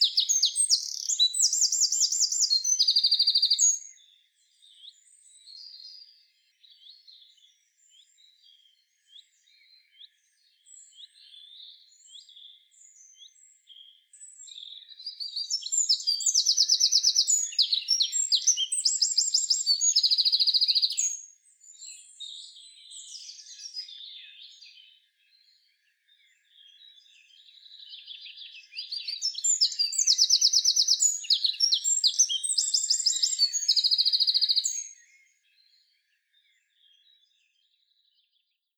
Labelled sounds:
Eurasian Wren (Troglodytes troglodytes)
- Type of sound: song